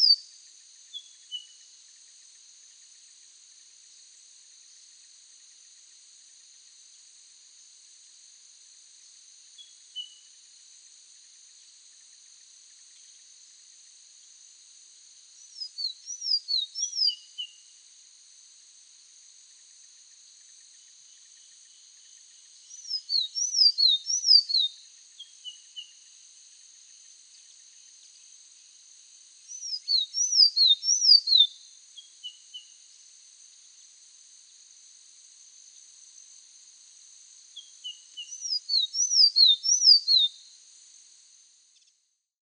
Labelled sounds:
Cabanis's Bunting (Emberiza cabanisi)
- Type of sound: song